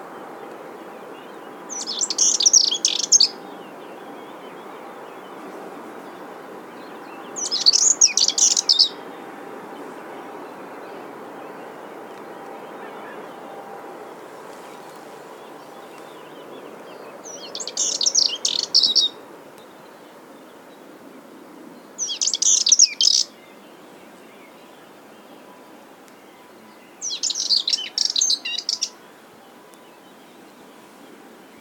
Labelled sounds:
Moltoni's Warbler (Curruca subalpina)
- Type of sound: song